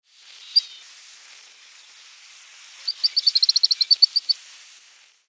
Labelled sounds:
Blackish Cinclodes (Cinclodes antarcticus)
- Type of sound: song
- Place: New Island, Islas Malvinas-Falklands Islands, United Kingdom
- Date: 2000-11-25